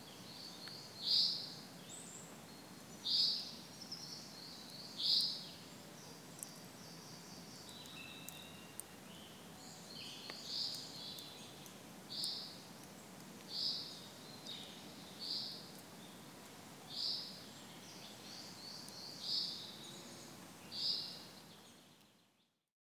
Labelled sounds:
Common Chaffinch (Fringilla coelebs)
- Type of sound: call